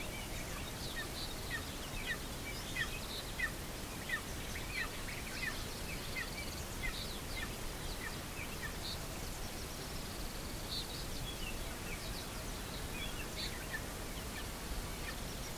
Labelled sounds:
Verreaux's Eagle (Aquila verreauxii)
- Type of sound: begging call
- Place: Camdeboo Local Municipality, Western District, Eastern Cape, South Africa
- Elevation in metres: 1200
- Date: 2020-01-12 07:30